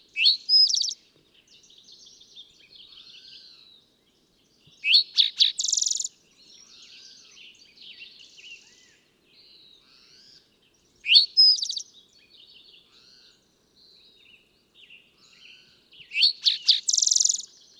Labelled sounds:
Spotted Towhee (Pipilo maculatus)
- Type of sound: song